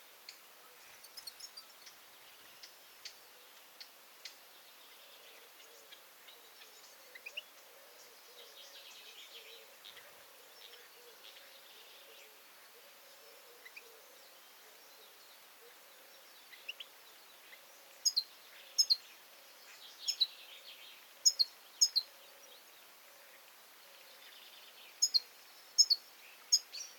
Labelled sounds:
European Goldfinch (Carduelis carduelis)